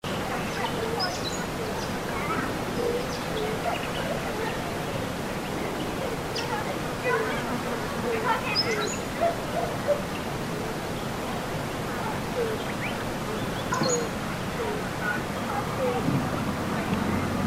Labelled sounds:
Spinifex Pigeon (Geophaps plumifera)
- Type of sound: call
- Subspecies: plumifera
- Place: Mount Zeil, Macdonnell Shire, Northern Territory, Australia
- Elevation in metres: 850
- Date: 2015-05-03 10:00